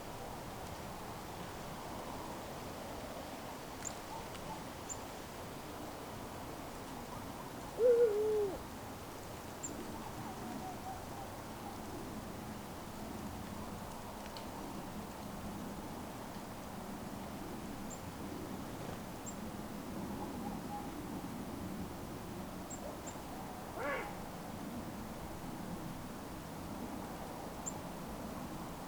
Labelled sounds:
Eurasian Eagle-Owl (Bubo bubo)